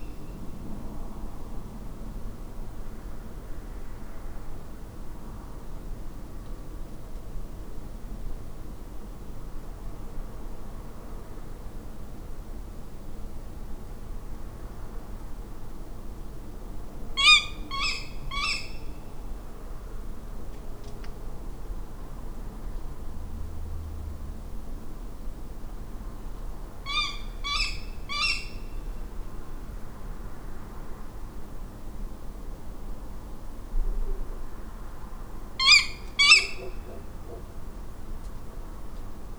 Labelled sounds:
Tawny Owl (Strix aluco)
- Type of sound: call